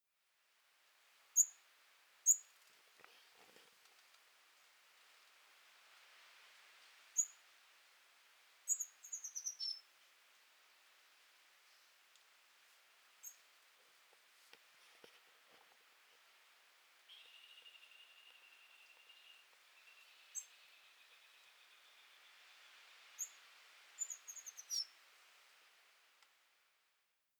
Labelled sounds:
Black Robin (Petroica traversi)
- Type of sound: call, song
- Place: Mangere Island, Chatham Islands, New Zealand
- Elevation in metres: 50
- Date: 2019-03-21 10:00
- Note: Calls and (sub?)song from a single bird. Not much territorial singing at this time of year (March), just the occasional burst of song from some individuals. Recorded in 'robin bush' in the north-east of the island